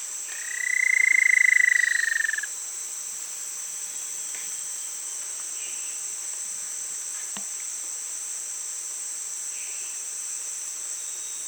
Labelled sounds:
Predicted Antwren (Herpsilochmus praedictus)
- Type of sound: song